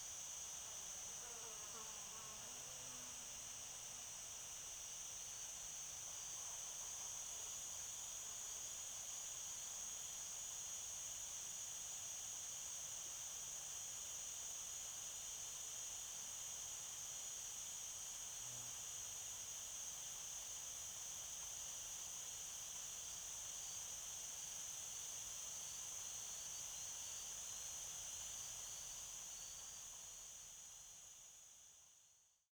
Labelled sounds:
White-rumped Swift (Apus caffer)
- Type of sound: begging call, call
- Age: adult, juvenile
- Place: Córdoba (near Santa María de Trassierra), Córdoba, Andalucía, Spain
- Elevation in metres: 360
- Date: 2021-08-06
- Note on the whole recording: Ubicación exacta no revelada por seguridad de las aves. esta pareja de vencejo cafre está criando en un nido usurpado de golondrina dáurica que se ubica en un túnel de drenaje de carretera. El hábitat consiste en una zona de sierra escarpada y rocosa parcialmente cubierta de pinos, encinas y matorral mediterráneo. Uno de los adultos entra al nido para cebar a los pollos cuyas llamadas de petición quedan eclipsadas por la gran cantidad de cigarras que cantan en la calurosa tarde veraniega. algo poco frecuente el ejemplar que da de comer a las crías produce una vocalización después de hacerlo y antes de marcharse de nuevo